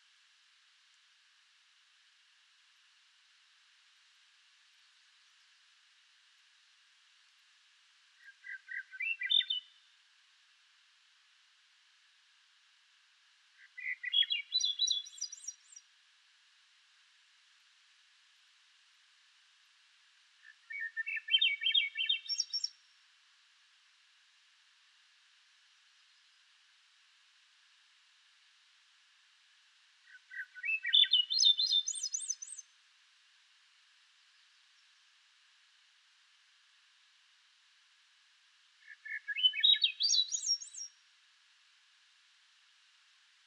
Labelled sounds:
Swainson's Thrush (Catharus ustulatus)
- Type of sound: song